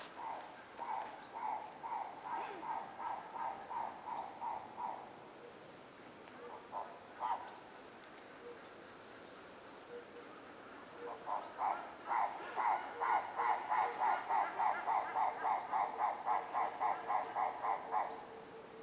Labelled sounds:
Hartlaub's Turaco (Tauraco hartlaubi)
- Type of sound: call
- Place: Taita-Taveta County, Kenya
- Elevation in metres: 1800
- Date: 2023-08-21 09:00